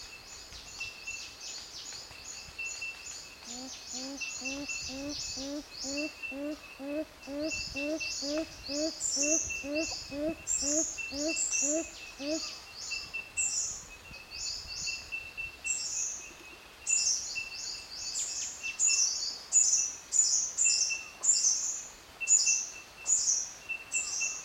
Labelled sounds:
Lemon Dove (Columba larvata)
- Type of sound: song
- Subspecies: simplex
- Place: Bom Successo, Sao Tome
- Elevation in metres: 1200
- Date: 2016-07-31 05:33
- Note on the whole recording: The Sao Tome subspecies simplex is sometimes treated as a seperate species: "Sao Tome lemon dove". Clear differences in vocalisations !